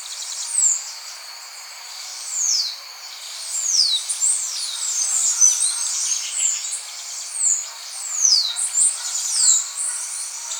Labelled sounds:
Bananaquit (Coereba flaveola)
- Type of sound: song